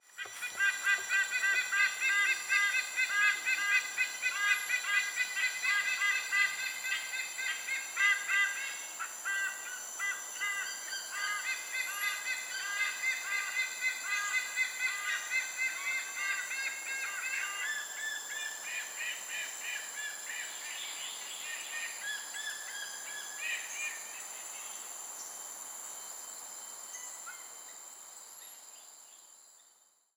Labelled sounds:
White-bellied Sea Eagle (Haliaeetus leucogaster)
- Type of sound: call
- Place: Bukit Timah Nature Reserve, Singapore
- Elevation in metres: 50
- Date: 2021-11-30 14:30